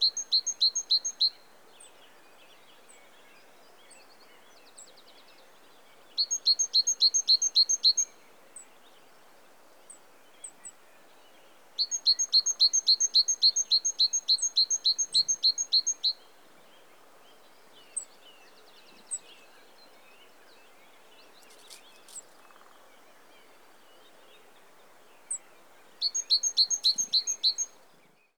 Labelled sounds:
Great Tit (Parus major)
- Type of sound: song